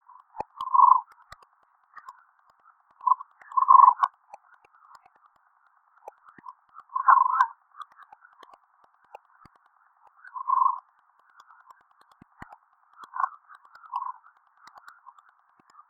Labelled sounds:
Socotra Scops Owl (Otus socotranus)
- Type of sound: song
- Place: Wadi Mirkoh, Socotra, Hadhramaut Governorate, Yemen
- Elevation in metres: 30
- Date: 2000-02-22 18:30
- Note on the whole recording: Recording was faint to very faint, so was processed in Audacity (noise removal, high-pass filter, normalise, amplify)